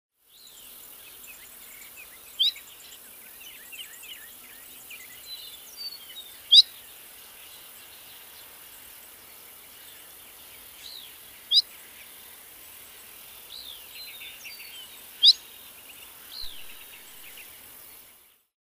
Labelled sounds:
Hooded Oriole (Icterus cucullatus)
- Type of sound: call
- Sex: male
- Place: Falcon County Park (near Falcon State Park), Starr Co, Texas, United States
- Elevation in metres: 100
- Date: 2015-05-10 17:02
- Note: I think it is same bird as XC299105